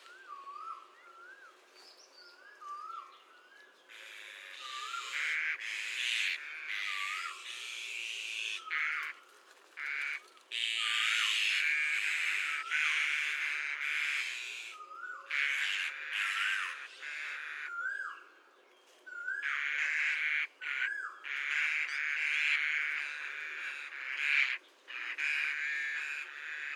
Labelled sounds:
Azure-winged Magpie (Cyanopica cyanus)